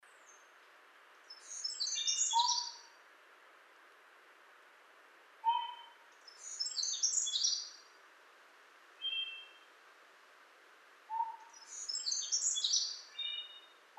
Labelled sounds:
Rufous-browed Wren (Troglodytes rufociliatus)
- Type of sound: song
- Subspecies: rehni
- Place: Campamento El Triunfo, Chiapas, Mexico
- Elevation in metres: 1900
- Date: 2015-03-23 14:59